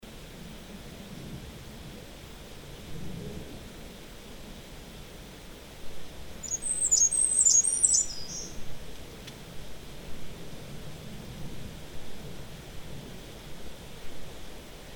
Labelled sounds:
Blackburnian Warbler (Setophaga fusca)
- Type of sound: song
- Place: Great SWamp NWR, Morris County, New Jersey, United States
- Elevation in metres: 70
- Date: 2000-05-17 09:00